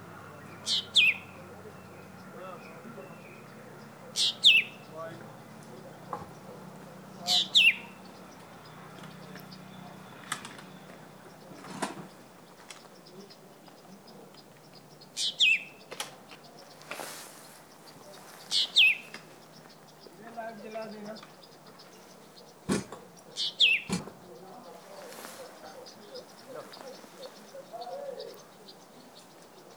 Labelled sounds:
Black Drongo (Dicrurus macrocercus)
- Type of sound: call